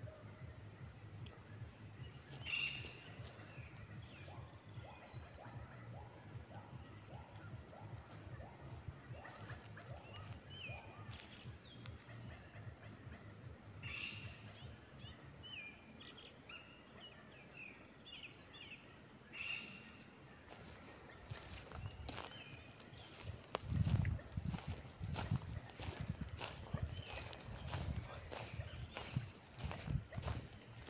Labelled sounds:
Black-throated Huet-huet (Pteroptochos tarnii)